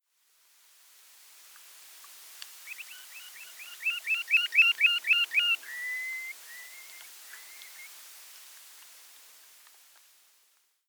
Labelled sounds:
Purple Sandpiper (Calidris maritima)
- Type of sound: song
- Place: Sorsele, Västerbottens län, Sweden
- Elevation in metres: 1100
- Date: 2016-06-15 10:30